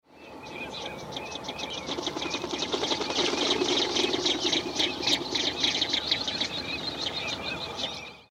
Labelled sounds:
Northern Shoveler (Spatula clypeata)
- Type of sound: alarm call
- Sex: male
- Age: adult
- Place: Observatorio de Revellinos, Villafáfila, Zamora, Spain
- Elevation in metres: 700
- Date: 2023-02-17 08:30